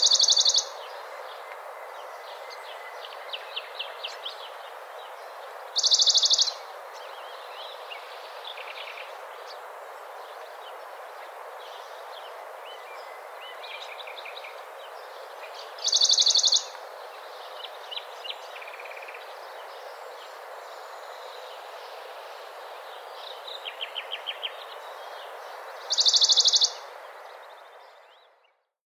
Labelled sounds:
Western Bonelli's Warbler (Phylloscopus bonelli)
- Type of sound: song